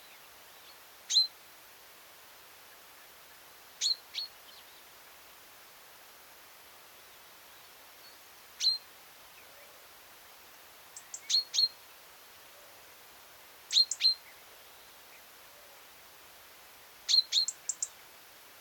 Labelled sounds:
Common Chaffinch (Fringilla coelebs)
- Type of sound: call